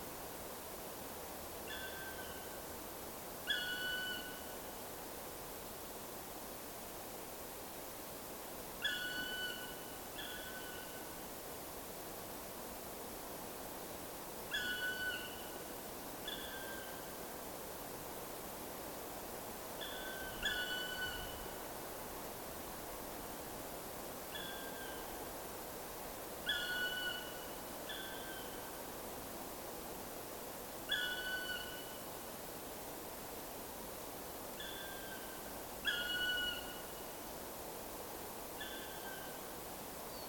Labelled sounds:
Black Woodpecker (Dryocopus martius)